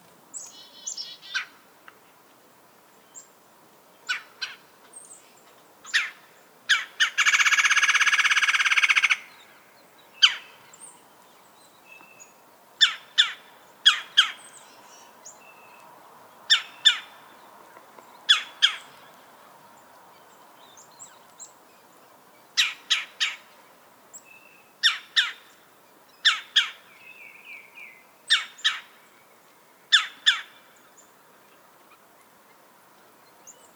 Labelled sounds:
Red-bellied Woodpecker (Melanerpes carolinus)
- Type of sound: call